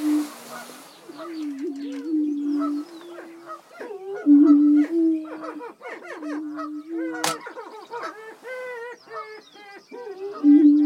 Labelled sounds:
Greater Prairie Chicken (Tympanuchus cupido)
- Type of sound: song